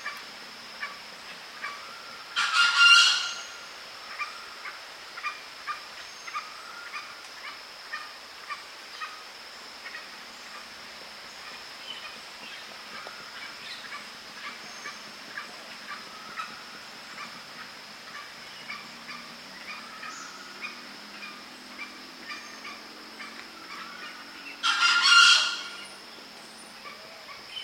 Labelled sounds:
Green Junglefowl (Gallus varius)
- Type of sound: song